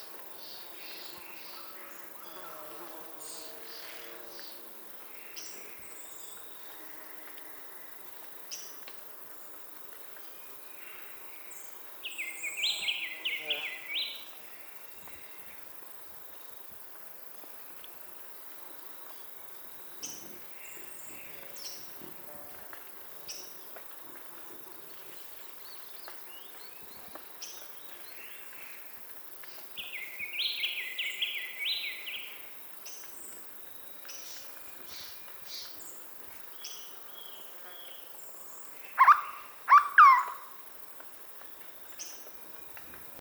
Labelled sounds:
Hooded Berryeater (Carpornis cucullata)
- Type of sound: song